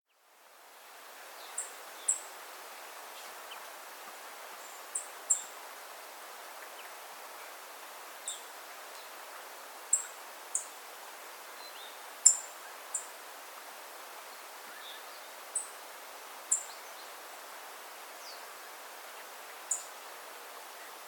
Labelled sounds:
Song Thrush (Turdus philomelos)
- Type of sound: call
- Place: Kallvik, Helsinki, Uusimaa, Finland
- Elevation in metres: 0
- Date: 2020-09-25 10:00